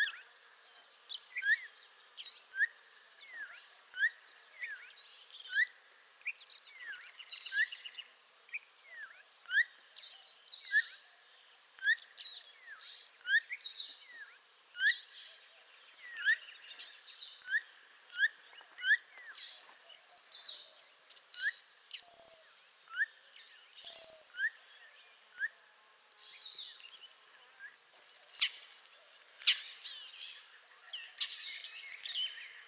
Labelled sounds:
Blue-grey Gnatcatcher (Polioptila caerulea)